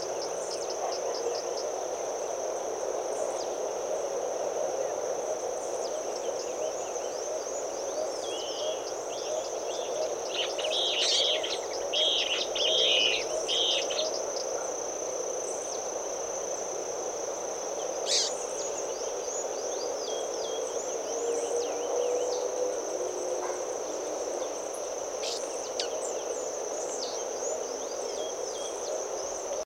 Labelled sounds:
Plain-breasted Ground Dove (Columbina minuta)
- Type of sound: song